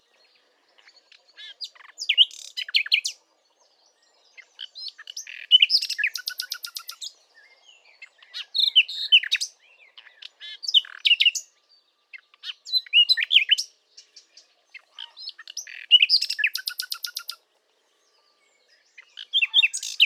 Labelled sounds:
Common Nightingale (Luscinia megarhynchos)
- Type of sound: song
- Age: adult
- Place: Ervedal, Avis, Portalegre, Portugal
- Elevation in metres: 200
- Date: 2023-04-28 08:00